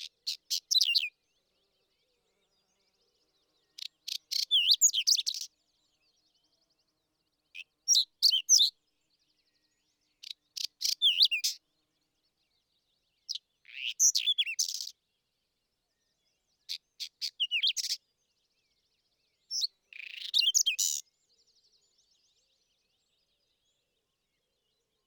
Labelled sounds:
Whinchat (Saxicola rubetra)